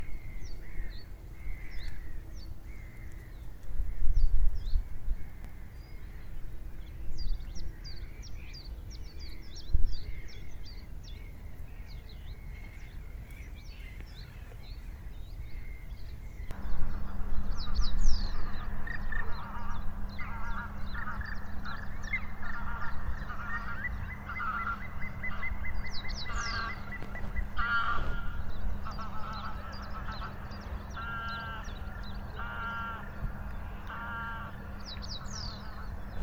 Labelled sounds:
Common Reed Bunting (Emberiza schoeniclus)
- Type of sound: song
- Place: Peine (near Ilsede), Niedersachsen, Germany
- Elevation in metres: 60
- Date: 2021-03-30 09:55
- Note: Put together from two very recordings, both within minutes. No audacity processing